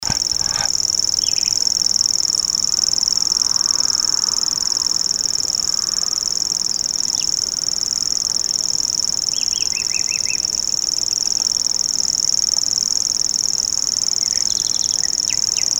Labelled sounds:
Common Grasshopper Warbler (Locustella naevia)
- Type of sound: song
- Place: Mansfeld-Südharz (near Seegebiet Mansfelder Land), Sachsen-Anhalt, Germany
- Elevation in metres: 80
- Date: 2020-05-02 02:00